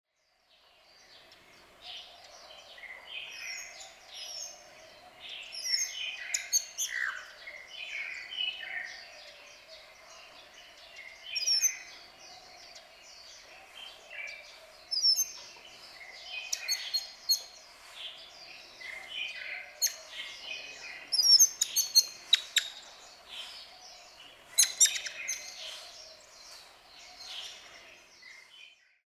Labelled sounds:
Chinese Blackbird (Turdus mandarinus)
- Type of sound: alarm call, call
- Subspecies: mandarinus
- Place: Tianlin Community, Shanghai, China
- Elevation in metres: 10
- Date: 2022-05-15 06:00